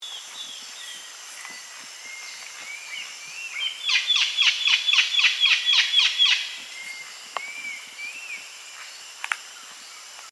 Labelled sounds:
Red-fan Parrot (Deroptyus accipitrinus)
- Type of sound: call
- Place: Cristalino Jungle Lodge, Alta Floresta, Mato Grosso, Brazil
- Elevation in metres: 260
- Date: 2018-10-14 08:00